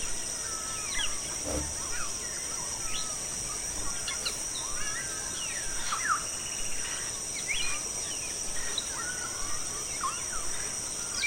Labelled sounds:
Grey Parrot (Psittacus erithacus)
- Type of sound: song